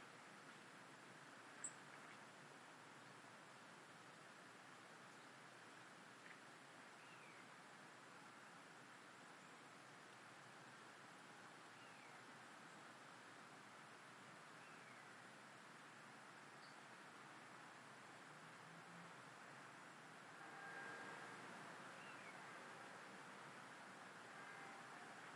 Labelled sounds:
Common Buzzard (Buteo buteo)
- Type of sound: flight call